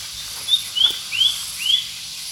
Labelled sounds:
Lesser Cuckooshrike (Lalage fimbriata)
- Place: Krung Ching, Khao Luang National Park, Thailand
- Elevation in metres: 260
- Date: 2023-01-31 08:00